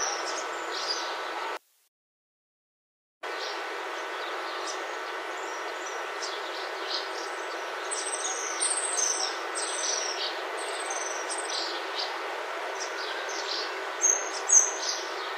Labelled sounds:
Little Swift (Apus affinis)
- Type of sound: flight call